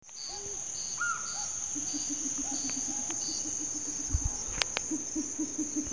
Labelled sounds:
Cuban Pygmy Owl (Glaucidium siju)
- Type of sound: call
- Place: Cienaga de Zapata, Matanzas, Cuba
- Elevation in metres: 10
- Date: 2018-10-21 21:01
- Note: Both species heard in forest along the side of the road